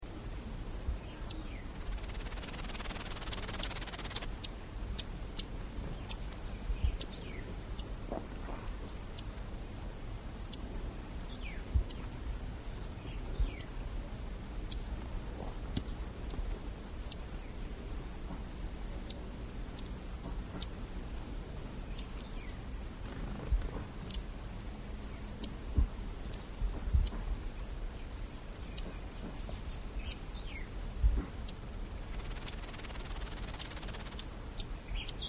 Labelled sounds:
Brown-capped Whitestart (Myioborus brunniceps)
- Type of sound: call, song
- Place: Quebrada Mojón, Cochabamba, Bolivia
- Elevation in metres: 3300
- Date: 1992-09-04